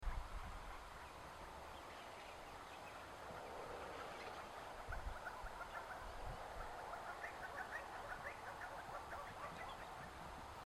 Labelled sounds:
Grey-crowned Babbler (Pomatostomus temporalis)
- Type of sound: call
- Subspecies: temporalis
- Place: Rutherglen, Victoria, Australia
- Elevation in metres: 150
- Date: 2014-05-28 14:00